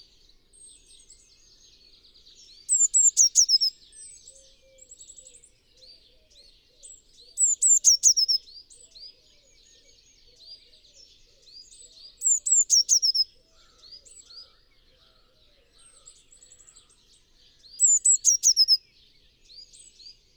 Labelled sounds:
Eurasian Blue Tit (Cyanistes caeruleus)